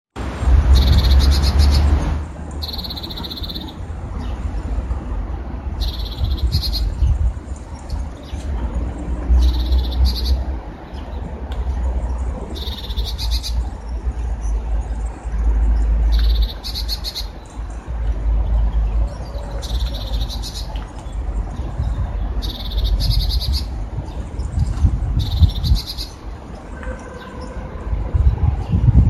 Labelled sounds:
Eurasian Blue Tit (Cyanistes caeruleus)
- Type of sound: alarm call
- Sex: male
- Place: Vila Real, Vila Real, Portugal
- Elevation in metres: 500
- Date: 2016-03-17 14:00